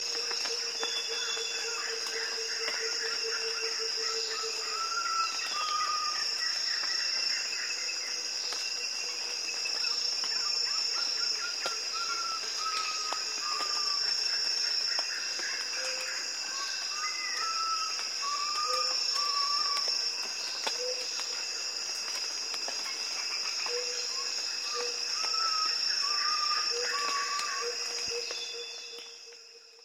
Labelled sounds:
Green-tailed Bristlebill (Bleda eximius)
- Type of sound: song
- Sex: male
- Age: adult
- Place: Parc National de la forêt de Taï (Camp Mangabey area), Ivory Coast
- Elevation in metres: 200
- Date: 2023-10-31 07:30
- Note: Same bird as in XC842388